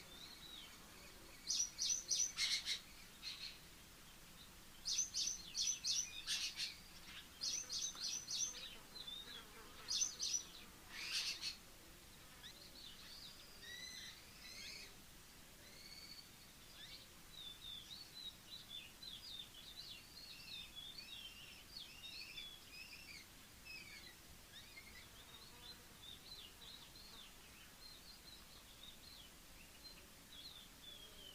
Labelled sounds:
Lesser Kestrel (Falco naumanni)